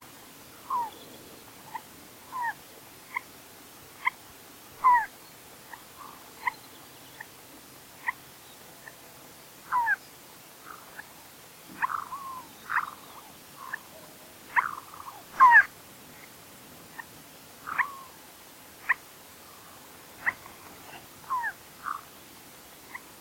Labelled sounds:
Cream-colored Courser (Cursorius cursor)
- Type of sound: flight call
- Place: Tagdilt Track, Boumalne du Dades, Morocco
- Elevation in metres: 1600
- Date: 2012-04-30 06:00